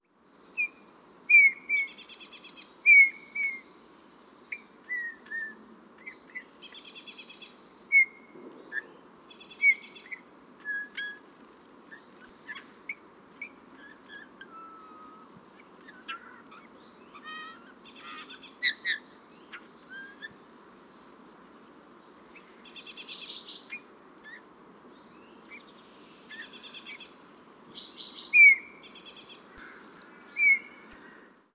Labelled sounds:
Eurasian Bullfinch (Pyrrhula pyrrhula)
- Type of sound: call, song
- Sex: male
- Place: Baggböle, Umeå, Västerbottens län, Sweden
- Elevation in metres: 10
- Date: 2020-03-04 09:00